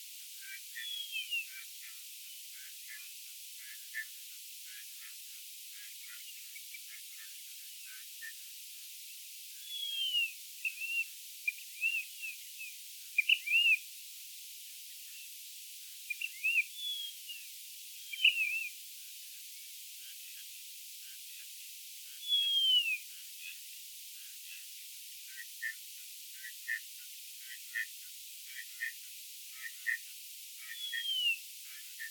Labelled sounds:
Karoo Long-billed Lark (Certhilauda subcoronata)
- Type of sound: song
- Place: Brandvlei area, Northern Cape, South Africa
- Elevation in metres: 900
- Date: 2018-12-16 05:29